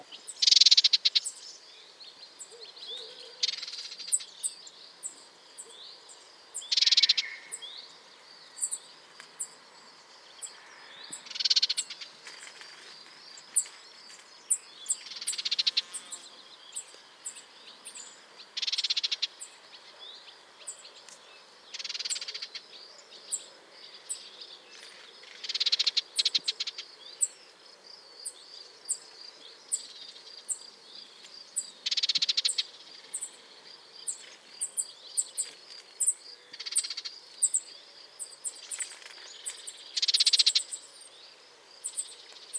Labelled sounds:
Melodious Warbler (Hippolais polyglotta)
- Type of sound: alarm call, call, rattle
- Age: juvenile
- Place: Moisson, Yvelines, Île-de-France, France
- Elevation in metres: 30
- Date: 2019-07-13 07:00